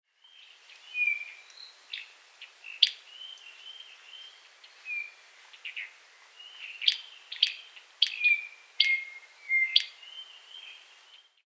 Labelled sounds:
Chinspot Batis (Batis molitor)
- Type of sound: call
- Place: Samala Camp, Manu Gate North Luangwa NP, Northern Province, Zambia
- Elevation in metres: 1200
- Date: 2021-03-07 00:00
- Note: High 'snapping' sound